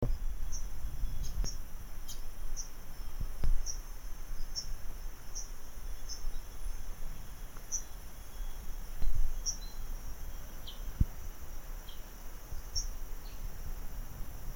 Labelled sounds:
Arctic Warbler (Phylloscopus borealis)
- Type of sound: call
- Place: SAFE project, Sabah, Borneo, Malaysia
- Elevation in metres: 180
- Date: 2016-11-24 10:00